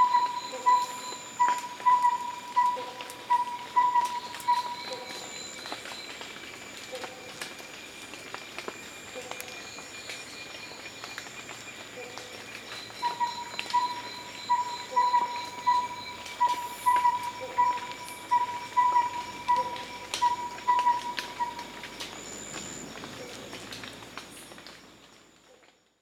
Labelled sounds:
Collared Owlet (Taenioptynx brodiei)
- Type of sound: song